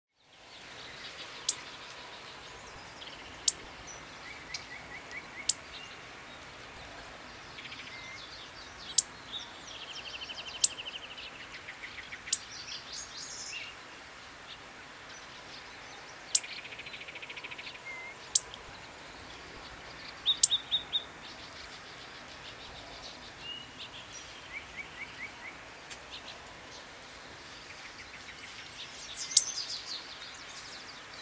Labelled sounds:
Common Yellowthroat (Geothlypis trichas)
- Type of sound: call
- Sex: male
- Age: adult
- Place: Dairymart Ponds, San Diego County, California, United States
- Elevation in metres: 10
- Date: 2020-06-30 10:50
- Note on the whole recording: male with food in bill